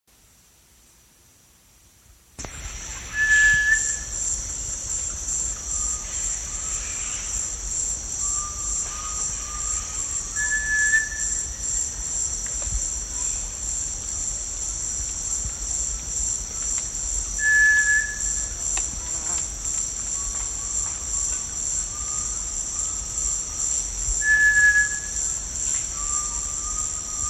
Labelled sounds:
Cinereous Tinamou (Crypturellus cinereus)
- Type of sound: song
- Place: Heath River Wildlife Center, Rio Heath, La Paz, Bolivia
- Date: 2005-06-03 16:20
- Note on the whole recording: two types of notes